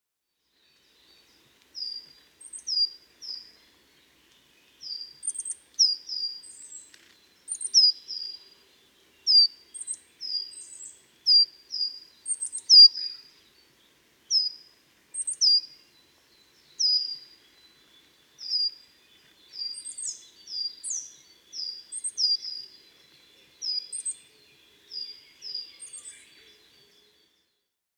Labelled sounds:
Coal Tit (Periparus ater)
- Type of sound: call
- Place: Karuizawa forest, Nagano Prefecture, Japan
- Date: 2015-05-19 6:00